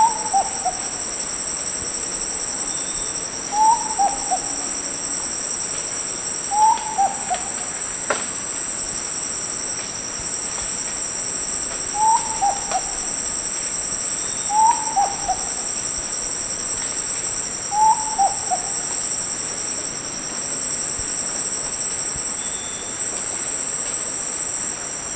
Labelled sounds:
Dusky Pigeon (Patagioenas goodsoni)